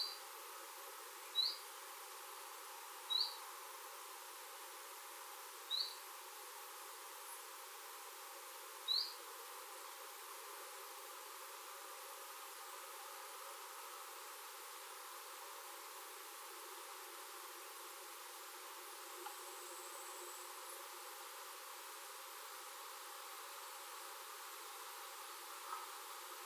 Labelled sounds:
Common Chiffchaff (Phylloscopus collybita)
- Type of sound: call